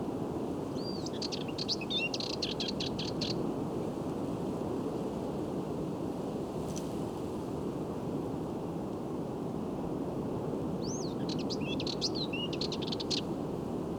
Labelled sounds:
Sardinian Warbler (Curruca melanocephala)
- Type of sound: song
- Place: Le Grau du Roi, France
- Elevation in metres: 0
- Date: 2018-03-31 07:00